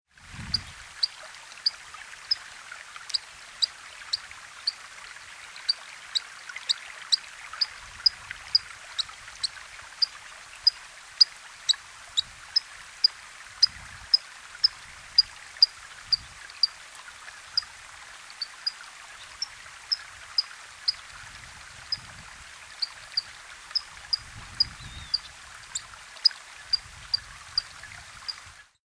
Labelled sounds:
Andean Tit-Spinetail (Leptasthenura andicola)
- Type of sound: call
- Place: Nevada del Ruiz, Caldas/Tolima border region, Colombia
- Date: 2009-12-28 17:30